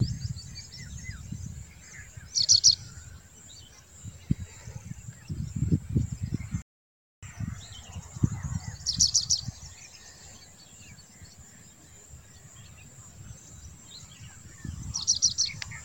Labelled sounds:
Paddyfield Pipit (Anthus rufulus)
- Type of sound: call, song
- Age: adult
- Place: Mambakkam, Kanchipuram, Tamil Nadu, India
- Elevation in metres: 20
- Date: 2021-03-28 07:30